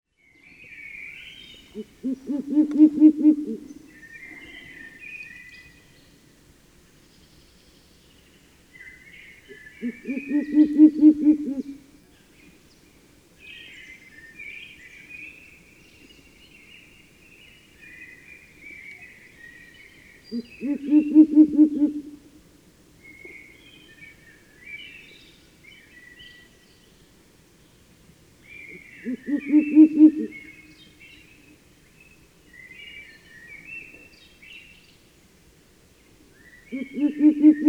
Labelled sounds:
Ural Owl (Strix uralensis)
- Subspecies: macroura
- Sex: male
- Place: Gmina Bircza (near Bircza), przemyski, Województwo podkarpackie, Poland
- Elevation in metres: 280
- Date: 2017-03-09 17:50